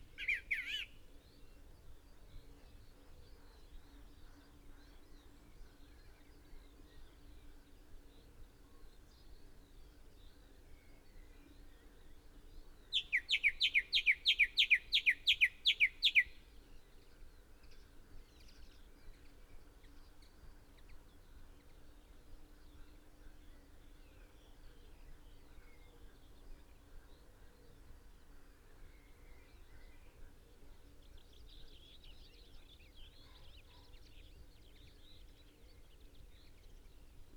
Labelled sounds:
Song Thrush (Turdus philomelos)
- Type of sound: song